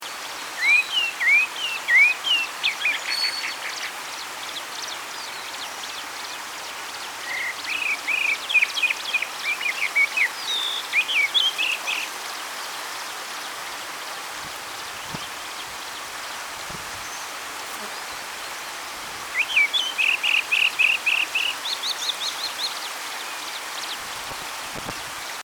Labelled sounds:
Indian Blackbird (Turdus simillimus)
- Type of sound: song
- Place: Kasurdi, Pune, Maharashtra, India
- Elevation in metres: 950
- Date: 2014-08-01 11:03